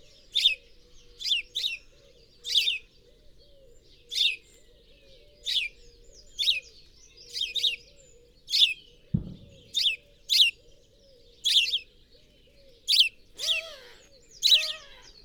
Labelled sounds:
House Sparrow (Passer domesticus)
- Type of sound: call